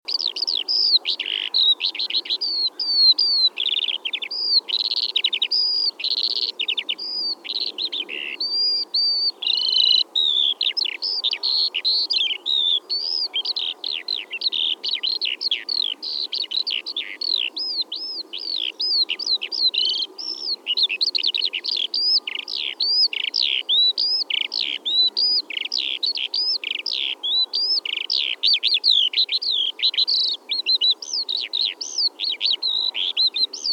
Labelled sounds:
Eurasian Skylark (Alauda arvensis)
- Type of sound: song
- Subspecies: arvensis
- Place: Prunay-sur-Essonne, Essonne, Île-de-France, France
- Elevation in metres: 110
- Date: 2016-03-11 12:00
- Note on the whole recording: One bird singing in flight